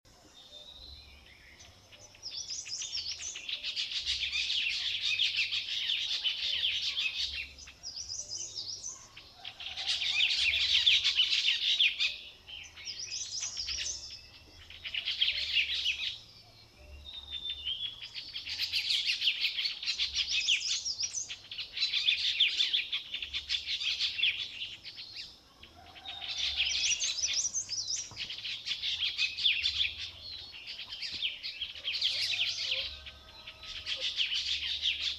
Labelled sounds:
Ashy Drongo (Dicrurus leucophaeus)
- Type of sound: call
- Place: 20th Mile, Pedong, West Bengal, India
- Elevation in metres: 1700
- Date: 2016-06-22 16:00
- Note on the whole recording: Adult with a yellow-gaped juvenile